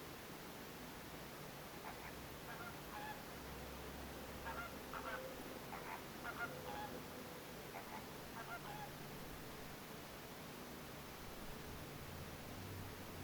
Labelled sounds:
Greater Flamingo (Phoenicopterus roseus)
- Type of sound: nocturnal flight call